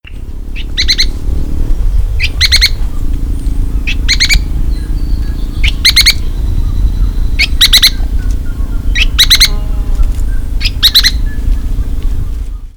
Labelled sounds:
Spix's Spinetail (Synallaxis spixi)
- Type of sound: song
- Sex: male
- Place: Santo Antonio do Pinhal, São Paulo State, Brazil
- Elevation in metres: 1300
- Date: 2006-08-24 09:00